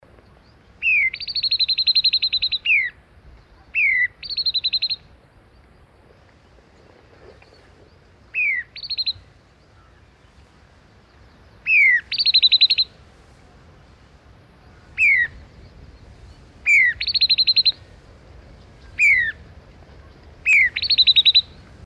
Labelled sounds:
Common Babbler (Argya caudata)
- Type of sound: call
- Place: Sagareshwar Deer Sanctuary (near Tupari), Pune Division, Maharashtra, India
- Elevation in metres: 650
- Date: 2005-04-10 10:30
- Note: This species prefer hilly grass land and remain in small group. The group communicate with this type of call